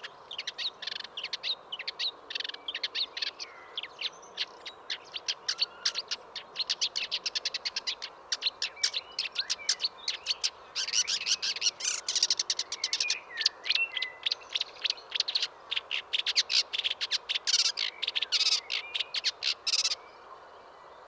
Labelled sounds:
Woodchat Shrike (Lanius senator)
- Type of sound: song